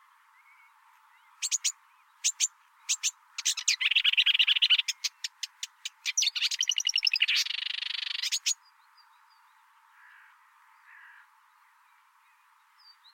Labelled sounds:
Marsh Warbler (Acrocephalus palustris)
- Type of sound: song